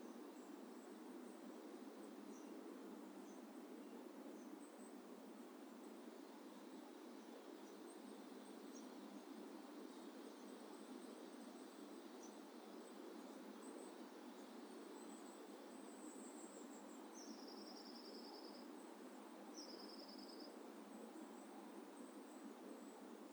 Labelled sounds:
Long-tailed Tit (Aegithalos caudatus)